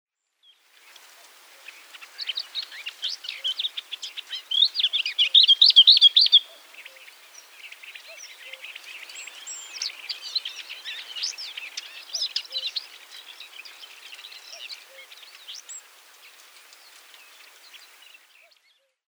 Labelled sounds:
Lesser Whitethroat (Curruca curruca)
- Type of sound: song
- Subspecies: blythi
- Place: Korgalzhyn region, Akmola, Kazakhstan
- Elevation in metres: 320
- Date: 2013-05-15 18:00